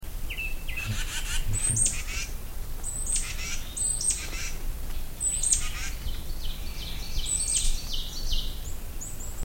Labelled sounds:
Tufted Titmouse (Baeolophus bicolor)
- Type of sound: alarm call
- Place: Brendan T Byrne SF, NJ, United States
- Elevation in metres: 40
- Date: 2007-06-24 09:30
- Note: scolding